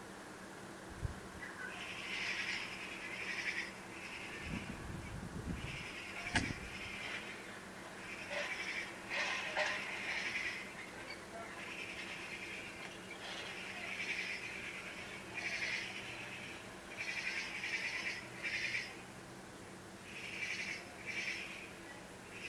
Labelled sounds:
Eurasian Magpie (Pica pica)